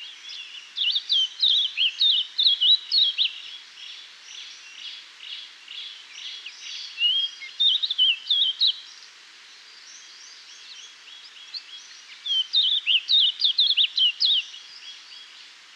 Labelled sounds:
Southern Yellow White-eye (Zosterops anderssoni)
- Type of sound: song